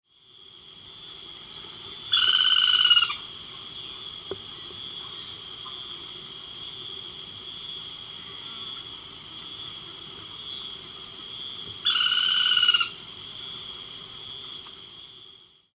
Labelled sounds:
Chestnut-crowned Foliage-gleaner (Automolus rufipileatus)
- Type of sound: song
- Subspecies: consobrinus
- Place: Sucumbíos: 'Sacha Lodge', n bank Río Napo, Ecuador
- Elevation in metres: 220
- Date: 1995-02-15 17:00